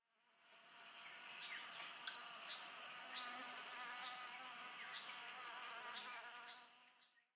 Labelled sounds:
Collared Lory (Vini solitaria)
- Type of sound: flight call
- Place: Navosa, Nadroga-Navosa, Western Division, Fiji
- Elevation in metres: 120
- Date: 2017-04-28 07:00